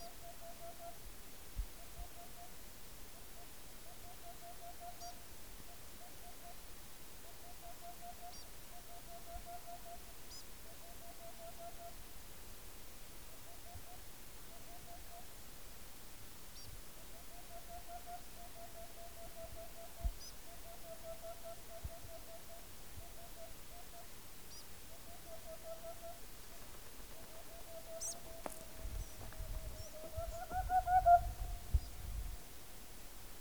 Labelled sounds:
Boreal Owl (Aegolius funereus)